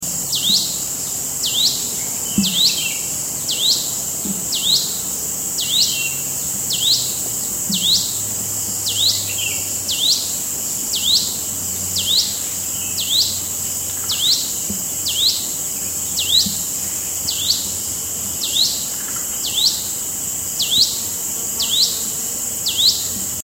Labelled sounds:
Brown Prinia (Prinia polychroa)
- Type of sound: call
- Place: Tambon Pak Chong, Amphoe Lom Sak, Chang Wat Phetchabun, Thailand
- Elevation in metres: 950
- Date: 2015-05-07 17:30